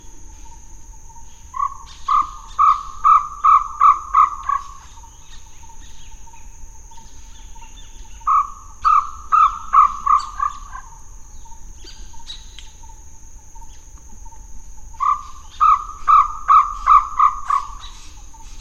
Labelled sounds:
Jungle Owlet (Glaucidium radiatum)
- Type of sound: call
- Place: Khotigao, Uttara Kannada, Goa, India
- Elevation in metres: 110
- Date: 2009-03-08 20:00